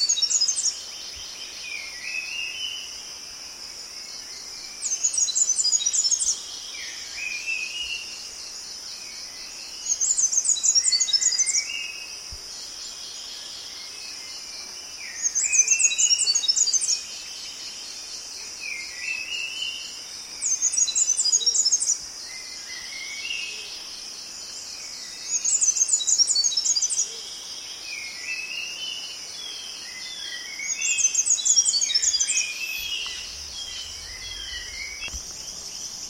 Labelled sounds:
Black-crowned White-eye (Zosterops atrifrons)
- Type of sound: song